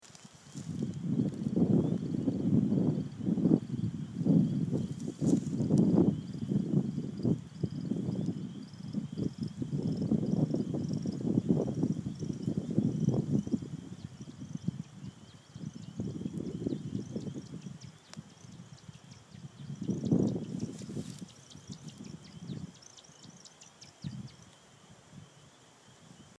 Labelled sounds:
American Woodcock (Scolopax minor)
- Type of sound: call, flight call
- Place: Tama (near Burlington), Des Moines, Iowa, United States
- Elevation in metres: 220
- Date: 2016-04-18 19:30